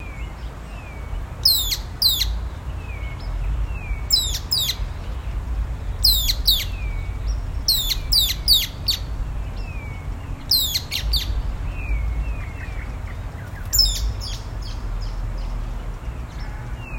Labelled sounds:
Social Flycatcher (Myiozetetes similis)
- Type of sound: call
- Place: Ajijic, Chapala, Jalisco, Mexico
- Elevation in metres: 1500
- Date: 2019-02-20 07:30